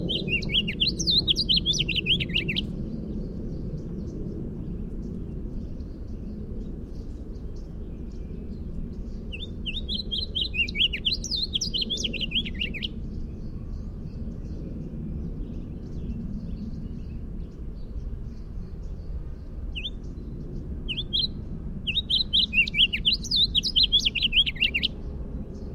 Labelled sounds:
House Finch (Haemorhous mexicanus)
- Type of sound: song
- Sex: male
- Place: Nabor Carillo, Estado de México, Mexico
- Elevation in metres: 2200
- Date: 2016-04-11 14:00